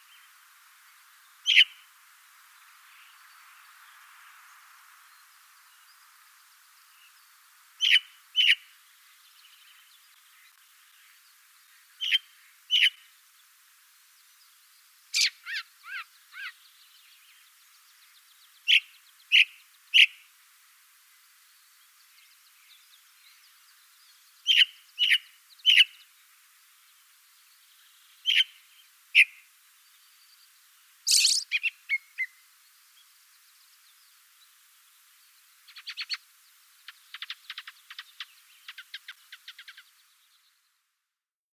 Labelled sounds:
Ring Ouzel (Turdus torquatus)